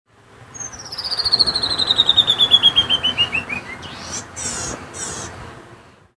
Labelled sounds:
Canyon Wren (Catherpes mexicanus)
- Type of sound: song
- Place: Mount Baldy, San Bernardino County, California, United States
- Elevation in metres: 1300
- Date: 2016-06-18 14:00
- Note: We had visited this location last year just about the same time and felt this spot was reliable and in fact it was. In order to flush the species into the open a song was played in which it responded several times. The sound was recorded on a Samsung Note 3 cell phone then cleaned up in Adobe Audition. Sound was normalized and phone clicks before and after song were removed. A noise floor was captured in order to minimize background hiss by the cheap microphone